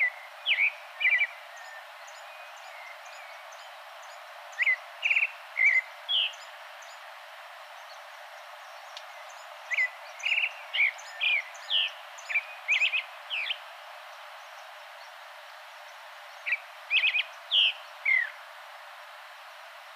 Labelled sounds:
Creamy-bellied Thrush (Turdus amaurochalinus)
- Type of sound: song